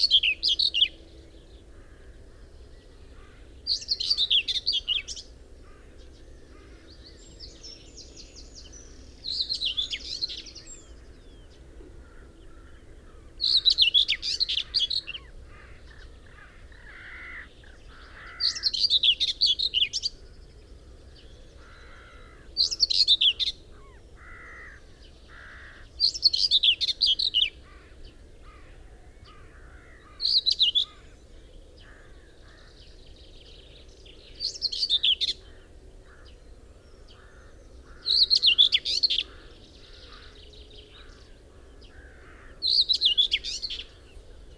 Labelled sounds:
Common Whitethroat (Curruca communis)
- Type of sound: song